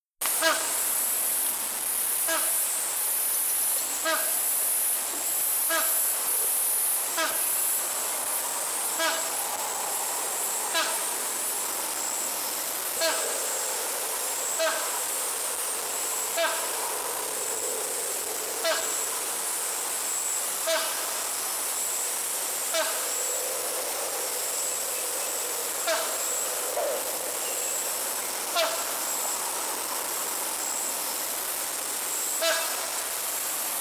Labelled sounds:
Magpie Goose (Anseranas semipalmata)
- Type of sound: call
- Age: adult
- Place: Bongaree, Moreton Bay Region, Queensland, Australia
- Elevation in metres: 0
- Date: 2021-01-25 17:30